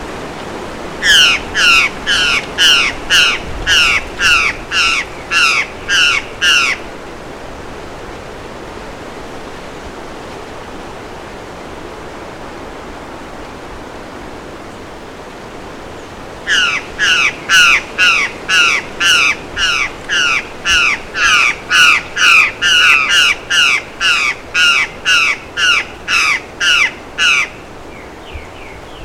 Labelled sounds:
Curl-crested Jay (Cyanocorax cristatellus)
- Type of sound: song
- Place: Alto Paraíso de Goiás, Goiás, Brazil
- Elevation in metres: 1200
- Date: 2016-07-29 08:30